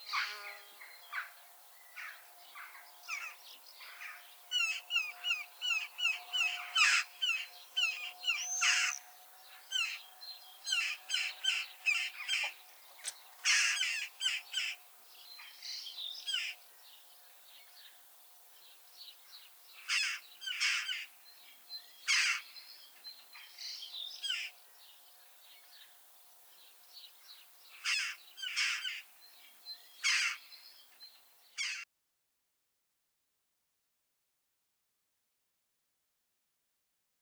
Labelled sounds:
Western Jackdaw (Coloeus monedula)